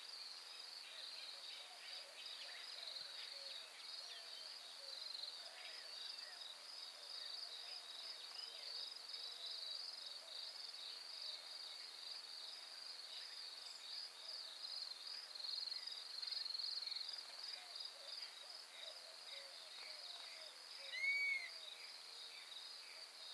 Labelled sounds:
Dusky-capped Flycatcher (Myiarchus tuberculifer)
- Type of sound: call